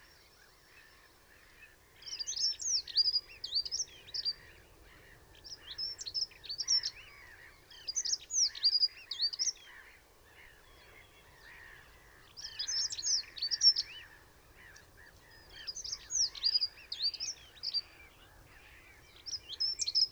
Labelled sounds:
Dunnock (Prunella modularis)
- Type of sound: song
- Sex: male
- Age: adult
- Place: Tacumshin Lake (East End), County Wexford, Ireland
- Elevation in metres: 0
- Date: 2024-03-15 18:00